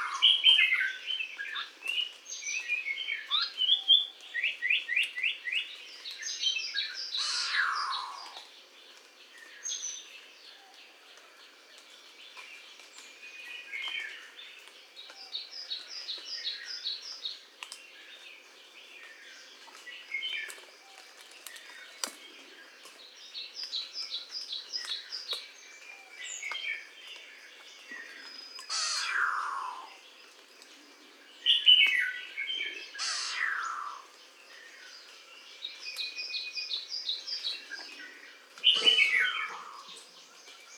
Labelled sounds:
Greater Coucal (Centropus sinensis)
- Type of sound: call